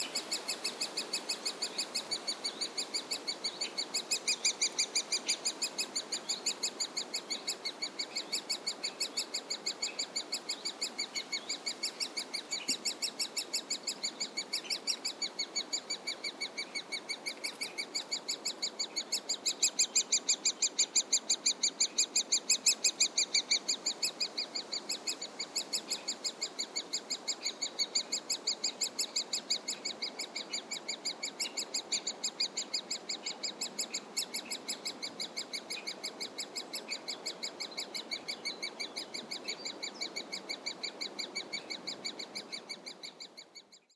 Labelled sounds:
Great Spotted Woodpecker (Dendrocopos major)
- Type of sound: begging call
- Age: juvenile
- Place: Aulnay, Vienne, Nouvelle-Aquitaine, France
- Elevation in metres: 90
- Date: 2020-05-27 13:00
- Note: Mixed forest. Young are inside the hole and adults nearby